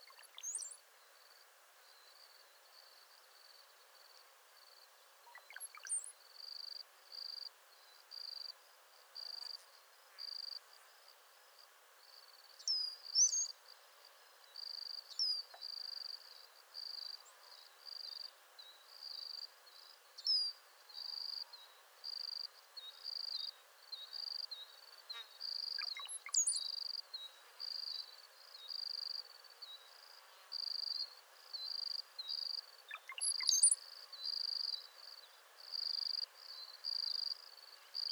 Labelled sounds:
Brown-headed Cowbird (Molothrus ater)